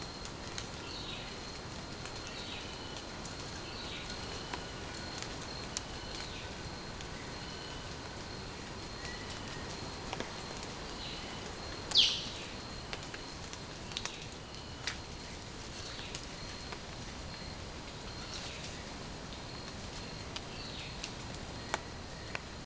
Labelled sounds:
Beautiful Jay (Cyanolyca pulchra)